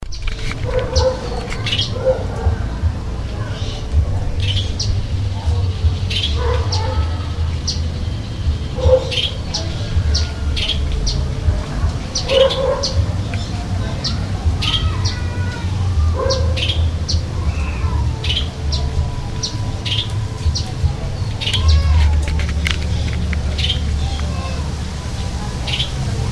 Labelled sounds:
Western Tanager (Piranga ludoviciana)
- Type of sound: call
- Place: San Salvador, El Salvador
- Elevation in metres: 750
- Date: 2013-02-22 11:30